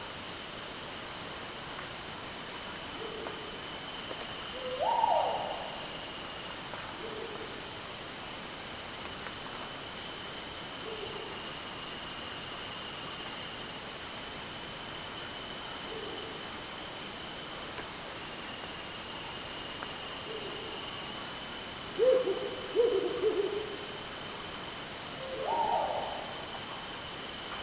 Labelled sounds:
African Wood Owl (Strix woodfordii)
- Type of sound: call